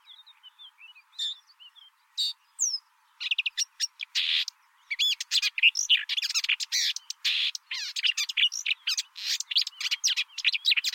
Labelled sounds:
Marsh Warbler (Acrocephalus palustris)
- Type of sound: song